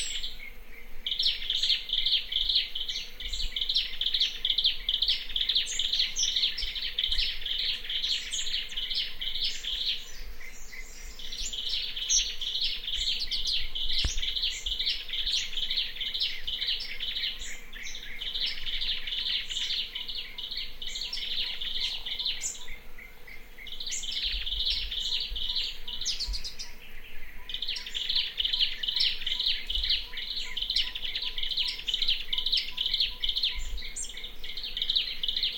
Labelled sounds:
Mountain Masked Apalis (Apalis personata)
- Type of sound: song